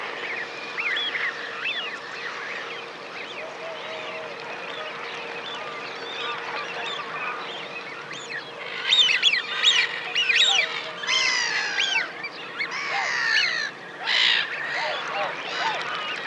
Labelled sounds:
Eurasian Wigeon (Mareca penelope)
- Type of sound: call, flight call
- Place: Arrondissement de Bar-sur-Aube (near Radonvilliers), Aube, Grand Est, France
- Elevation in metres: 140
- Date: 2022-01-01 08:00